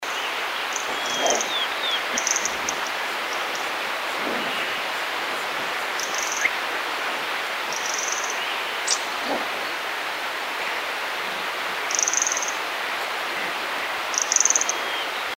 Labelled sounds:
Blue-fronted Redstart (Phoenicurus frontalis)
- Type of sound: call
- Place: Forest below Takstang Monastery, Paro, Bhutan
- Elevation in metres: 2600
- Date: 2012-11-03 08:00
- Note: A male calling in an open orchard area